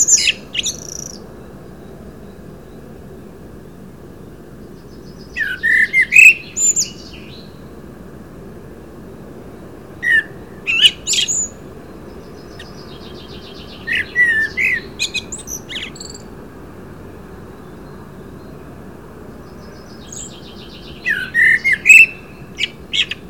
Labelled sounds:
Common Blackbird (Turdus merula)
- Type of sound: song